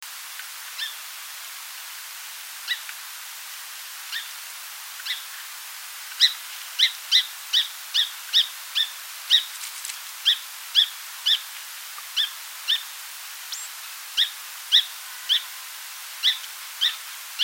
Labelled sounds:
Song Sparrow (Melospiza melodia)
- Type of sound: call
- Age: adult
- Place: Willamette Bluff, North Portland, Multnomah County, Oregon, United States
- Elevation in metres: 50
- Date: 2020-02-02 13:55